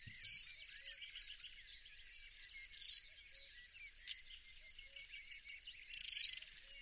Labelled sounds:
Corn Bunting (Emberiza calandra)
- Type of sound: call
- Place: Trévillach, Pyrénées-Orientales, Occitanie, France
- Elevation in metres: 600
- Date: 2017-05-27 21:30